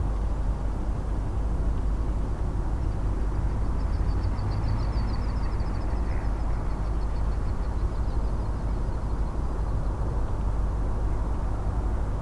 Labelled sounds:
Mallard (Anas platyrhynchos)
- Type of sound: flight call, nocturnal flight call
- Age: adult
- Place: Arrondissement d'Orléans (near Chécy), Loiret, Centre-Val de Loire, France
- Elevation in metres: 110
- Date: 2024-02-11 22:00
- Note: wingbeat